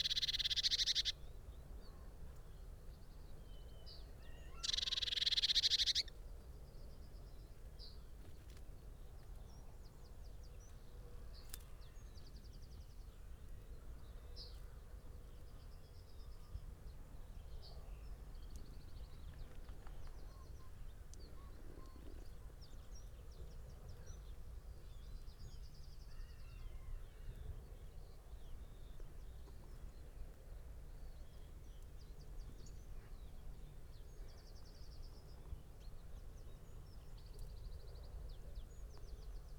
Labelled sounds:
Eurasian Blue Tit (Cyanistes caeruleus)
- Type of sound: call